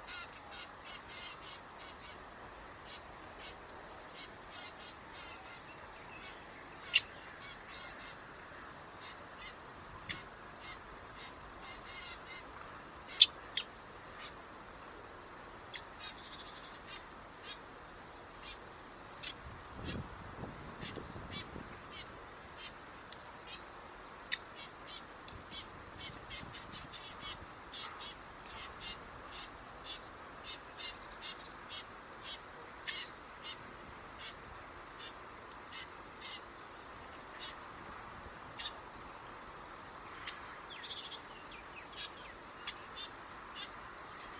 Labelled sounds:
Eurasian Reed Warbler (Acrocephalus scirpaceus)
- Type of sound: begging call